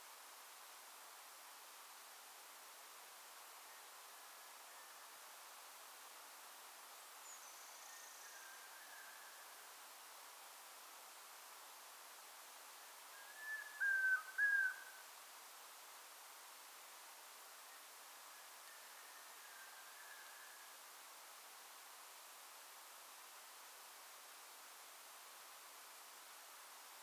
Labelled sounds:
Chestnut-crowned Antpitta (Grallaria ruficapilla)
- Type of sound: song